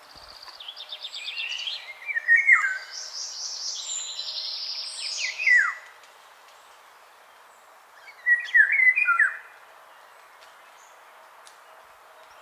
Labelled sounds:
Eurasian Golden Oriole (Oriolus oriolus)